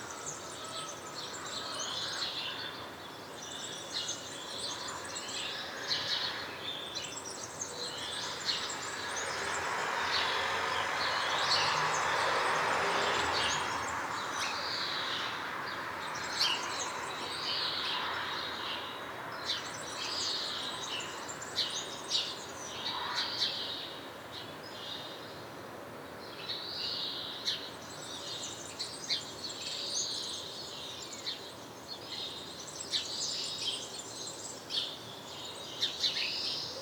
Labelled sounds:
European Serin (Serinus serinus)
- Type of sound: song